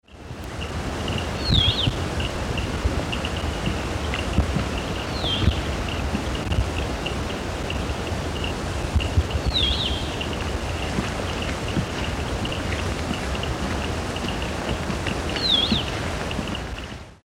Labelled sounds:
Turquoise Jay (Cyanolyca turcosa)
- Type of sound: call
- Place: Azuay: Cañayacu 7 km NNE Chaucha, Ecuador
- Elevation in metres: 3100
- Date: 1995-02-09 07:30